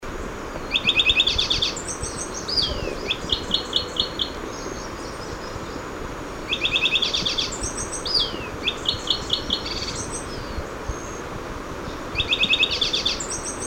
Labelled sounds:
Orange-bellied Euphonia (Euphonia xanthogaster)
- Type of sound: song
- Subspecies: quitensis
- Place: Santo Domingo: Río Bolo, Ecuador
- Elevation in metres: 1300
- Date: 1991-10-16